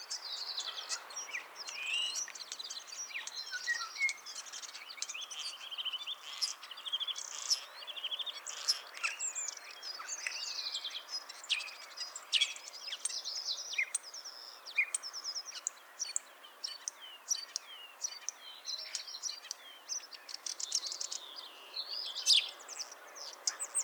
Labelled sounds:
Common Starling (Sturnus vulgaris)
- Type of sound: song